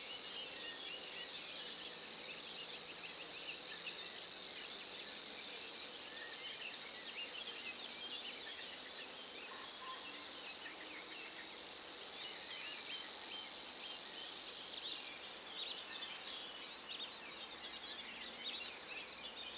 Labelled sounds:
Savi's Warbler (Locustella luscinioides)